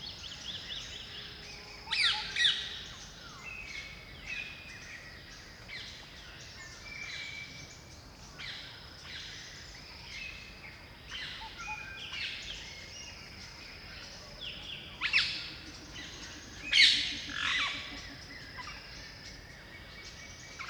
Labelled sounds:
Rose-ringed Parakeet (Psittacula krameri)
- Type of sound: call